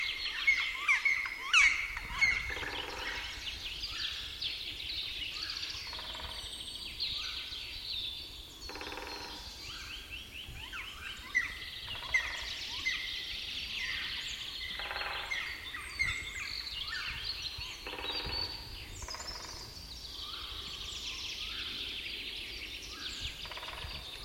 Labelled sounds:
Black Woodpecker (Dryocopus martius)
- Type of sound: call, duet
- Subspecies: martius
- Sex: female, male
- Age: adult
- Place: Visegrad Hills, Hungary
- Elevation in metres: 550
- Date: 2021-03-31 12:00
- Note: A pair of Black Woodpeckers calling to each other using 'ke-jak' calls, so-called 'Jackdaw call'. Great Spotted Woodpeckers drumming at same time (these drums are NOT by the Black Woodpeckers). Mixed deciduous, mostly mature beeches. Recording not editing in any way